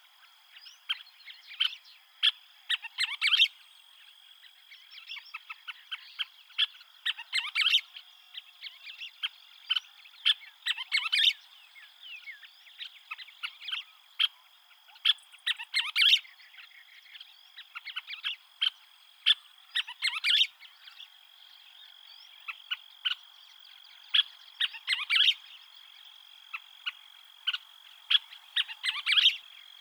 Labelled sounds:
Scissor-tailed Flycatcher (Tyrannus forficatus)
- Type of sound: dawn song